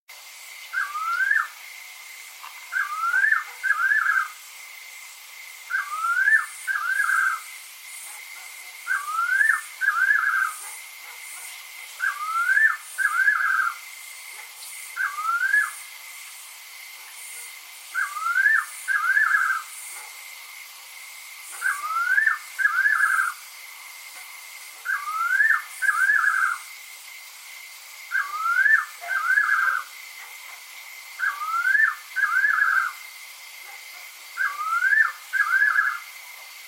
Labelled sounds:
Fiery-necked Nightjar (Caprimulgus pectoralis)
- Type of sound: call
- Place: Grahamstown, Western District, Eastern Cape, South Africa
- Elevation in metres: 600
- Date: 2016-03-26 09:00
- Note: Bird heard calling from a tree in a suburban garden in the evening